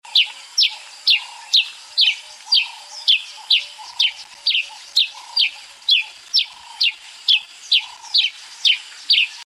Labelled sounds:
Southern Grey-headed Sparrow (Passer diffusus)
- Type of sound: call
- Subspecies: stygiceps
- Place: Kruger NP, South Africa
- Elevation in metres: 300
- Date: 2009-12-25 4:55